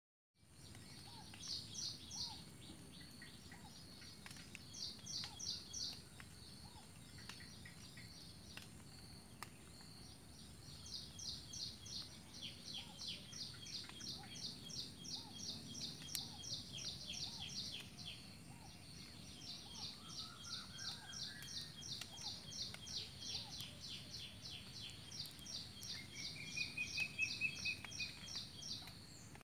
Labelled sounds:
Common Tailorbird (Orthotomus sutorius)
- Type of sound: call
- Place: dhado carambolim goa, India
- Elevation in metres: 30
- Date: 2018-08-16 17:00
- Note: the call of bird is in background of of a ashy prinia . it wad calling continously. the habitat is mangroves dotted wetland